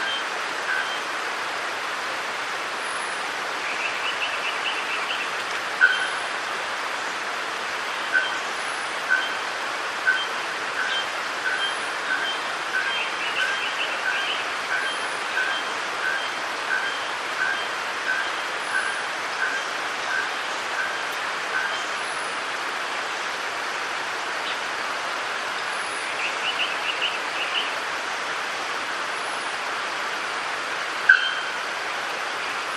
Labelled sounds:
Bare-throated Bellbird (Procnias nudicollis)